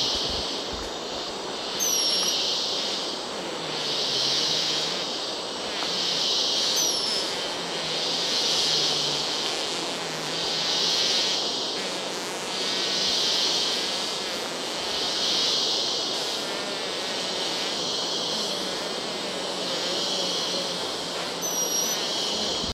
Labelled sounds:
White-whiskered Puffbird (Malacoptila panamensis)
- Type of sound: call